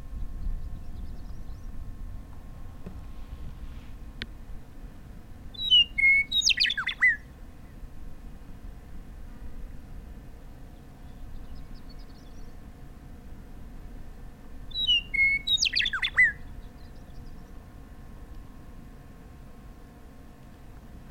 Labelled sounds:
Western Meadowlark (Sturnella neglecta)
- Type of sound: song